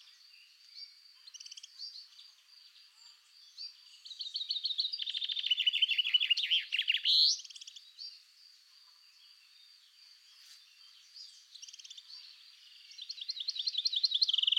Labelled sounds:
Common Chaffinch (Fringilla coelebs)
- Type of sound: song